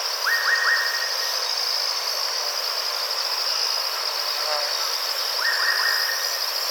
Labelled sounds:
Fülleborn's Boubou (Laniarius fuelleborni)
- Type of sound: call
- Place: Vikongwa camp and general area, Ndundulu, Udzungwa Mts, Tanzania
- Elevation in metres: 1410
- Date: 2018-11-02 09:22